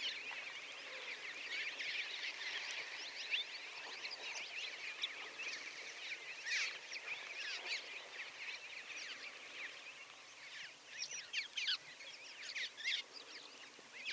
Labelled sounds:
Mongolian Finch (Bucanetes mongolicus)
- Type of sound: flight call